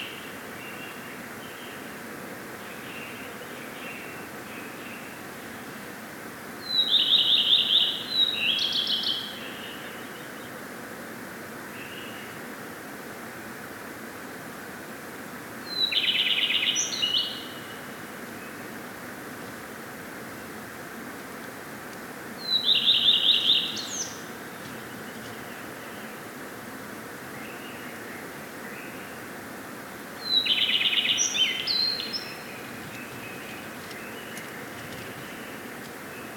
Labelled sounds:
Common Redstart (Phoenicurus phoenicurus)
- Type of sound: song